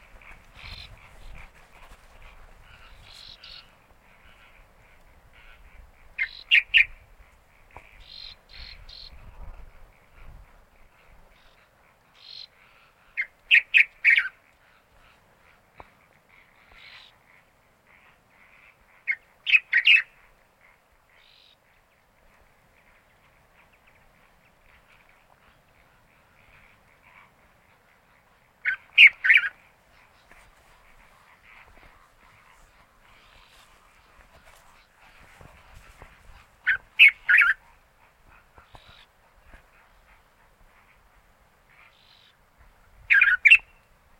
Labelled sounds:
White-spectacled Bulbul (Pycnonotus xanthopygos)
- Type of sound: song